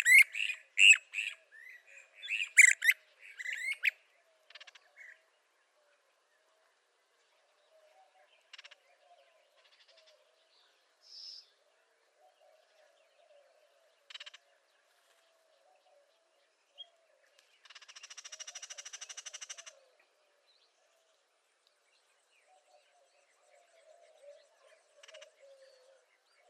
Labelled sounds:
Brown-crested Flycatcher (Myiarchus tyrannulus)
- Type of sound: call